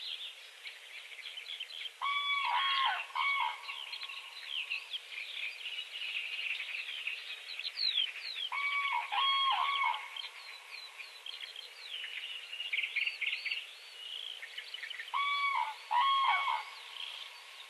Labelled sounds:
Common Crane (Grus grus)